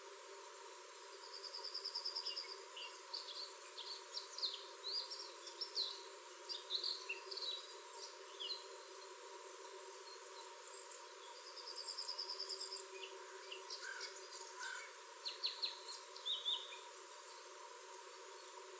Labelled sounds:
Eurasian Blackcap (Sylvia atricapilla)
- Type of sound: song
- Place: Bobingen / Schwettinger -in Bayern, Germany
- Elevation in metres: 516
- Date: 2018-07-20
- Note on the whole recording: at a little heath with trees and bushes ...recorded with a cheap chinese audio-spystick, that was fastened there, at a chain-link fence of a afforest area, ....20 cm above ground ... "...so at this place are quite loud to hear various grasshoppers : ...mainly e.g.: upland green grasshopper [Tettigonia cantans] -- & : meadow grasshopper [Pseudochorthippus parallelus, syn.: Chorthippus parallelus] .. grasshoppers: perhaps to the two grasshoppers additive: 'great green bush cricket [Tettigonia viridissima]', too [!!?]. .. -sound was trapped- .. for 3 days --Wednesday 18.07. - Saturday 21.07.2018 -- place: (( KUSApoleWOIDsanktuAT037 )) . -....(( SANKTU-Hege!! )) date/time now: Friday 20.07.2018 at 4 am MEZ - ...till 2 p.m. MEZ .. 20.07.2018 . the analyze of these birds, so isn't shure...cause all NOT SEEN ! here: -- the bird is also singing some modified motifs: -- Phylloscopus collybita: song & call & tret calls -- grashoppers now: are showing nearly no activty time now: in the morning... after 8 o' clock background noise can be some times: traffic noise & plane & rodent & rattl of the fence . ... all birds of this timer-session ---heath 07.2018--- see here . ... hearing the sound: regulate volume not too loud .... ... plus my former recordings at this place - heath -are here